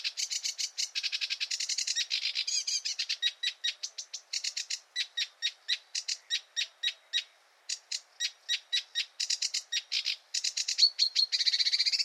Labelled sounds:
Sedge Warbler (Acrocephalus schoenobaenus)
- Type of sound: song